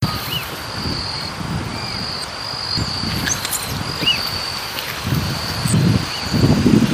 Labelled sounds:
Lesser Elaenia (Elaenia chiriquensis)
- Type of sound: song
- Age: adult
- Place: Setor Samambaia, mata seca, perto da UFG-Agronomia, Goiânia-Goiás, Brazil
- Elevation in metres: 750
- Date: 2020-05-09 9:25